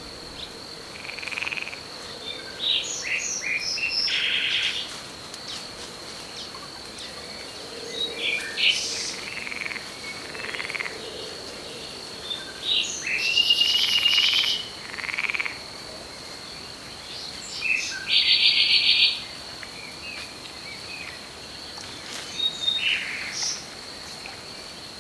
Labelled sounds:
Common Nightingale (Luscinia megarhynchos)
- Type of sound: song